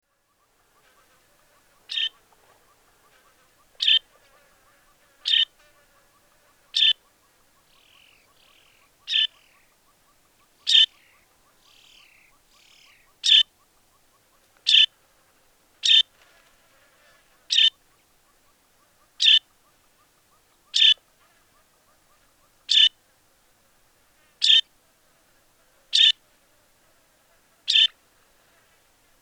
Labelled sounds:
Great Grey Shrike (Lanius excubitor)
- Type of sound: song
- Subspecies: leucopygos
- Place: Mbacke, Diourbel Region, Senegal
- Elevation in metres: 50
- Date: 2018-12-28 18:00
- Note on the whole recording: songs from the same bird as in XC454628